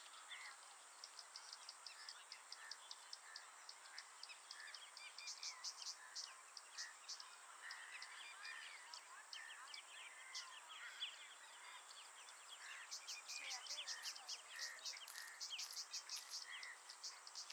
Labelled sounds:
Plain Prinia (Prinia inornata)